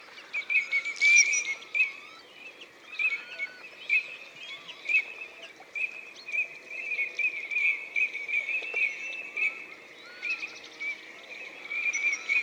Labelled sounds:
Eurasian Teal (Anas crecca)
- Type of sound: call, song
- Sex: female, male
- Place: Arrondissement de Bar-sur-Aube (near Radonvilliers), Aube, Grand Est, France
- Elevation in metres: 140
- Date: 2022-01-01 08:00